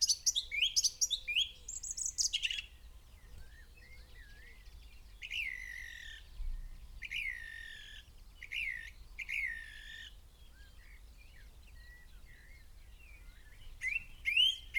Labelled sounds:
Song Thrush (Turdus philomelos)
- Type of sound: song